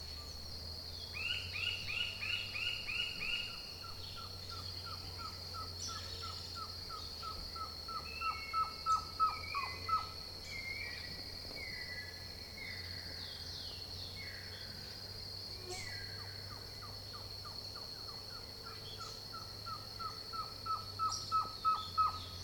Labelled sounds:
Helmeted Woodpecker (Celeus galeatus)
- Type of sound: song
- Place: Reserva Natural Tapyta, Distrito San Juan Nepomuceno, Departamento Caazapá, Paraguay
- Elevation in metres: 180
- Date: 2017-10-20 08:08
- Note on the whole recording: Recorded in humid forest (Atlantic Forest)